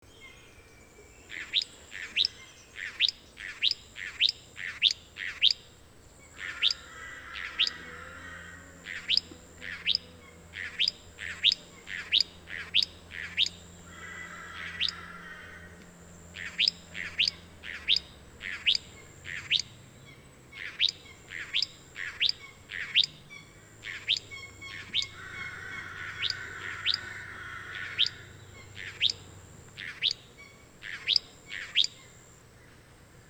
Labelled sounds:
Restless Flycatcher (Myiagra inquieta)
- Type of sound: song
- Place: Benaraby, Queensland, Australia
- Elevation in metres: 50
- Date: 2011-10-27 07:30
- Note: in a tree